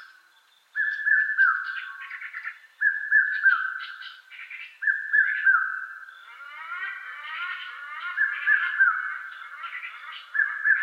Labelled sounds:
Red-chested Cuckoo (Cuculus solitarius)
- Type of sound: song